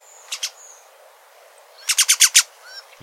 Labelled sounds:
Ring Ouzel (Turdus torquatus)
- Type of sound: alarm call
- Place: Bloemendaal, Bloemendaal, North Holland, Netherlands
- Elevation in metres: 10
- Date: 2012-10-26 17:00